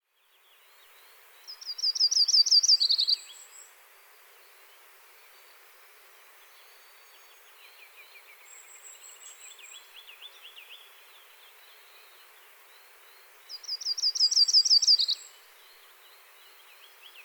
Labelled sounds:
Myrtle Warbler (Setophaga coronata)
- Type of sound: song
- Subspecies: coronata
- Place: Réserve faunique des Chic-Chocs, PN Gaspésie, Quebec, Canada
- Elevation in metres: 550
- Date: 2007-05-25 10:21